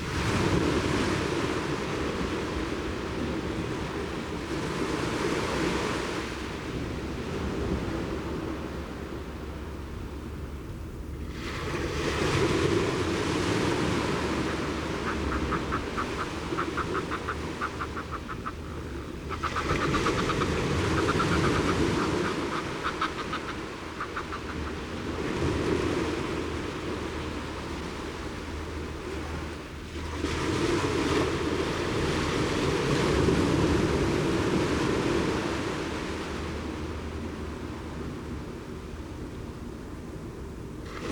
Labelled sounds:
Northern Fulmar (Fulmarus glacialis)
- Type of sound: call